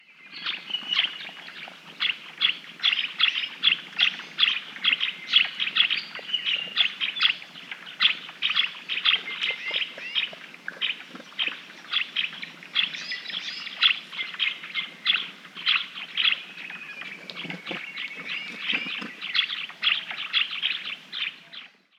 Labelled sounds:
Grey-fronted Honeyeater (Ptilotula plumula)
- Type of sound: call
- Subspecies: plumula
- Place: Mount Gibson Sanctuary, Western Australia, Australia
- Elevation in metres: 340
- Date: 2017-08-04 08:30